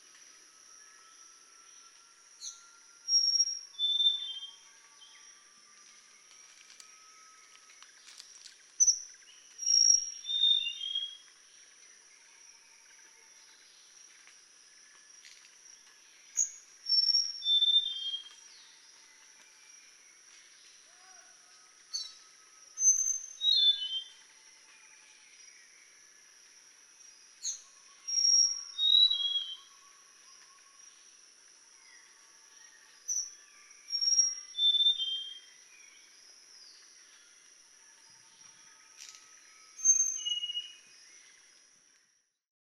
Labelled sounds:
Grey-chested Jungle Flycatcher (Cyornis umbratilis)
- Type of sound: song